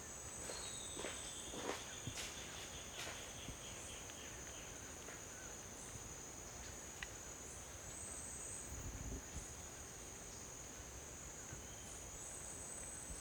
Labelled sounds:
White-bellied Antbird (Myrmeciza longipes)
- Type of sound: song